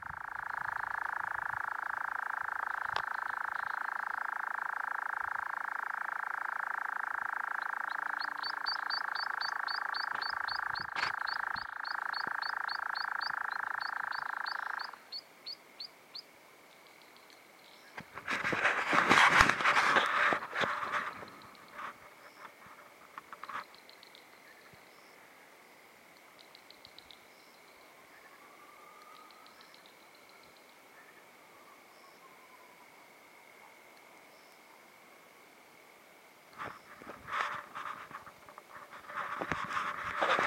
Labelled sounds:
Rufous-cheeked Nightjar (Caprimulgus rufigena)
- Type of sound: call